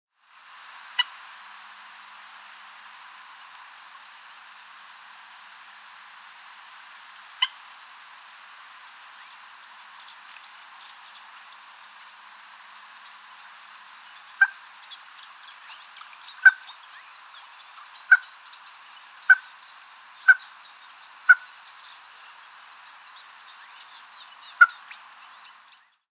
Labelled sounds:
Little Crake (Zapornia parva)
- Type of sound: call
- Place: Groot Rietveld, Kallo, Oost-Vlaanderen, Belgium
- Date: 2011-05-03